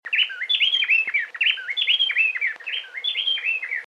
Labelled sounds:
Grey-breasted Wood Wren (Henicorhina leucophrys)
- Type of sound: song
- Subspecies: hilaris
- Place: Celica, Loja, Ecuador
- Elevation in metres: 2200
- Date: 2006-10-10